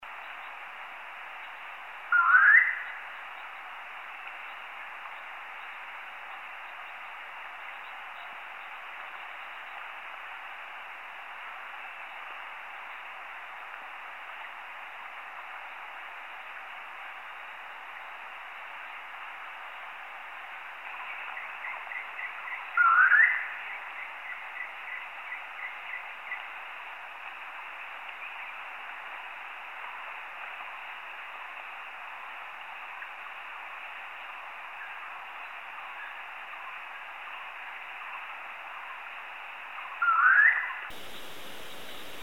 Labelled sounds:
Blue-naped Pitta (Hydrornis nipalensis)
- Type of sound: song
- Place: Nahaew (PhuSuanSai) National Park, Thailand
- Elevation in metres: 590
- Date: 2010-07-04 10:05